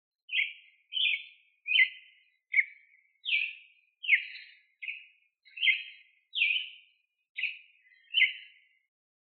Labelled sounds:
Red Tanager (Piranga flava)
- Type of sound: song
- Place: San Pedro Garza García, San Pedro Garza García, Nuevo León, Mexico
- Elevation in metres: 1300
- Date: 2021-06-16 06:30